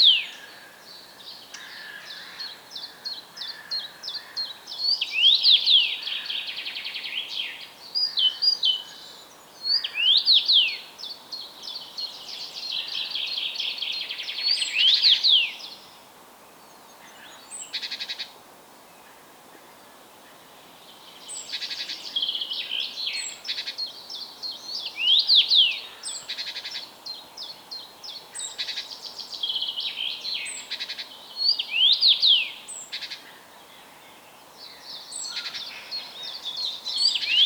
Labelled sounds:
Common Rosefinch (Carpodacus erythrinus)
- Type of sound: song